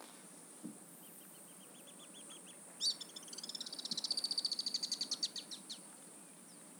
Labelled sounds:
Alpine Swift (Tachymarptis melba)
- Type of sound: flight call
- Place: Pointe des Sanguinaires, France
- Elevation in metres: 0
- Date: 2023-07-05 14:00
- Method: in the hand